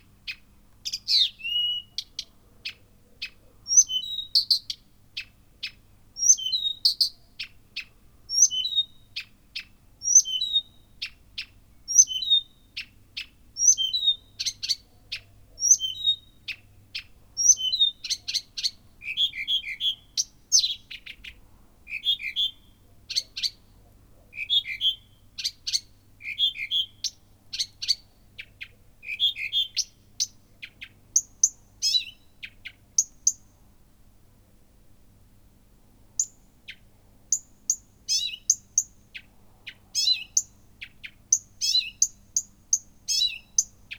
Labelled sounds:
Blyth's Reed Warbler (Acrocephalus dumetorum)